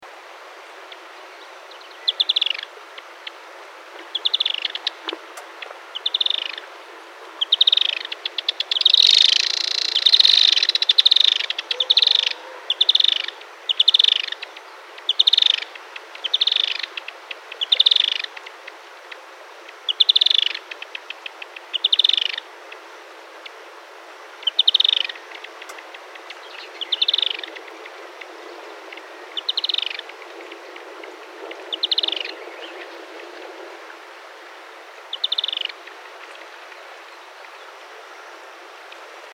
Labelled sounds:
Firewood-gatherer (Anumbius annumbi)
- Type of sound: song
- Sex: female, male
- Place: Santana do Riacho, Minas Gerais, Brazil
- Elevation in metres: 800
- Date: 2013-12-21 08:00